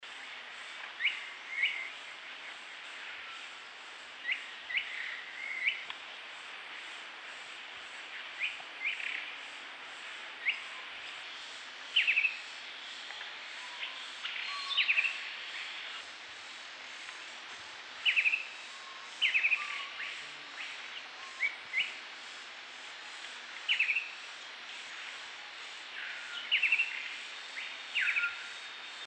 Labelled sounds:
Slender-footed Tyrannulet (Zimmerius gracilipes)
- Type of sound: call, song
- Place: Parque Estadual Chandless, Santa Rosa do Purus, Acre, Brazil
- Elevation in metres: 250
- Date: 2008-08-07 11:51